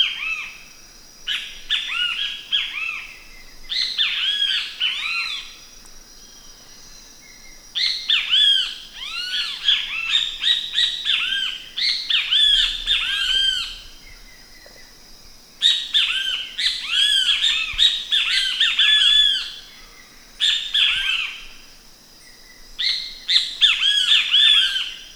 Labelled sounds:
Great Kiskadee (Pitangus sulphuratus)
- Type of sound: canto